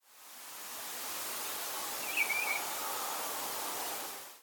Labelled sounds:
European Golden Plover (Pluvialis apricaria)
- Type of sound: nocturnal flight call, song
- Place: Lunteren, Ede, Gelderland, Netherlands
- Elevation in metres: 10
- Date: 2020-04-03 02:00